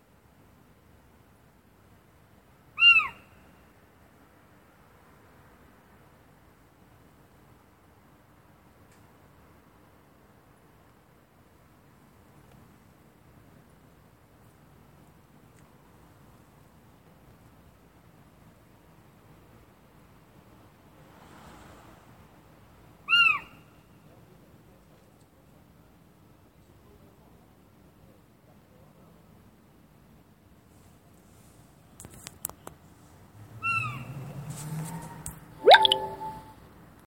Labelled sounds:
Eurasian Scops Owl (Otus scops)
- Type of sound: alarm call